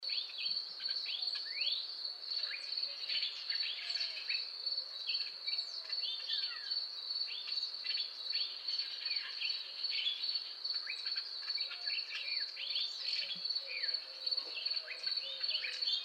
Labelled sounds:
Hooded Oriole (Icterus cucullatus)
- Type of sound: dawn song
- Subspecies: nelsoni
- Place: Portal, Arizona, United States
- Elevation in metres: 1400
- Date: 2014-07-15 04:47
- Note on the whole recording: Birds Nos 1 and 2 usually sing from only about three trees apart, and while the recording starts with conventional No 2, it follows what I think is it, but could also be No 1, into a different location (audible wingbeats at 1:18) (it is half dark, which doesn't help) (at times No 1 seems to contest No 2 moving into certain other trees); thus, second 2/3 of recording are much better; departs at 3:35 with audible wingbeats; 1st recording of presumed No 2 on this date; much vocal appropriation